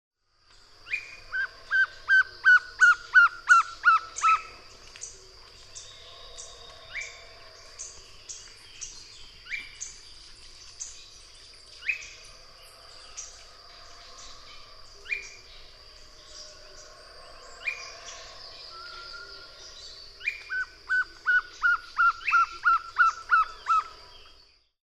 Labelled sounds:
Gartered Trogon (Trogon caligatus)
- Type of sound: song
- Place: PN Yaxhá, Petén, Guatemala
- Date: 2024-02-20 07:00